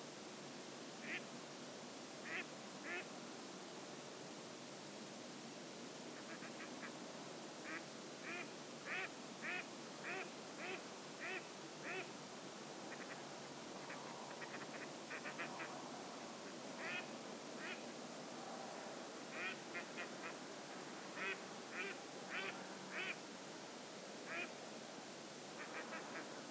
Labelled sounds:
Mallard (Anas platyrhynchos)
- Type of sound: flight call, nocturnal flight call
- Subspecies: platyrhynchos
- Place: Knott End-on-Sea, Fylde, Lancashire, England, United Kingdom
- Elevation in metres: 0
- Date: 2017-04-19 02:31